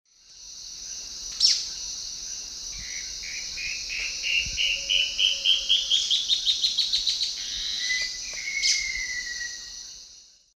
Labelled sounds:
Dusky-throated Antshrike (Thamnomanes ardesiacus)
- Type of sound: call, song, call and song
- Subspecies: ardesiacus
- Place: Sucumbíos: 'La Selva Jungle Lodge', n bank Río Napo, Ecuador
- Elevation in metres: 220